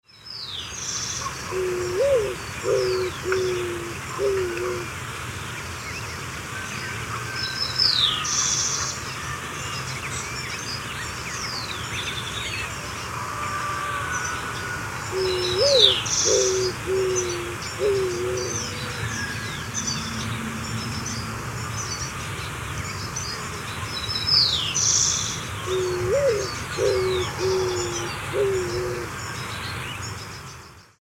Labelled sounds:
Eared Dove (Zenaida auriculata)
- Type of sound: song
- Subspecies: hypoleuca
- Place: Pichincha: La Buena Esperanza, Tumbaco, Ecuador
- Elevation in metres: 2300
- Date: 1993-01-25 17:50